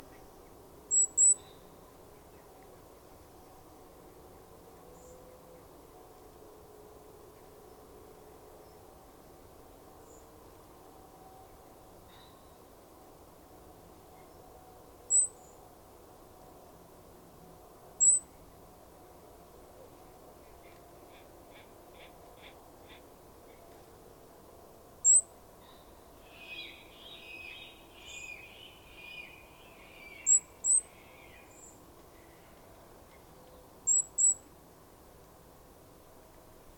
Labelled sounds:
Goldcrest (Regulus regulus)
- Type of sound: call
- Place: Hensies, Hainaut, Wallonie, Belgium
- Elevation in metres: 20
- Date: 2020-11-26 11:00